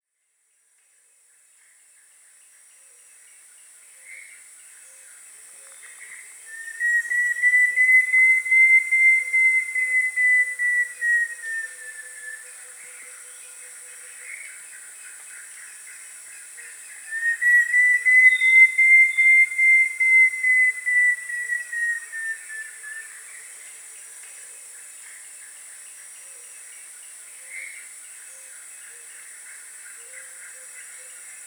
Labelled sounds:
Chocolate-backed Kingfisher (Halcyon badia)
- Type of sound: song
- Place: Gola Rainforest NP, Sierra Leone
- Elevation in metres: 280
- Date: 2023-02-04 07:46